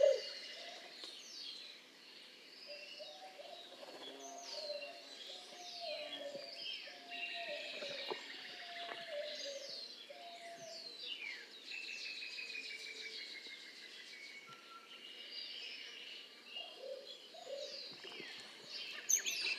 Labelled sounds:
Russet-crowned Motmot (Momotus mexicanus)
- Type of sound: call